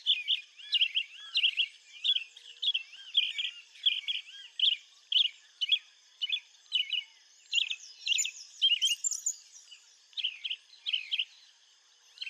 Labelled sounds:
Black-billed Thrush (Turdus ignobilis)
- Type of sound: song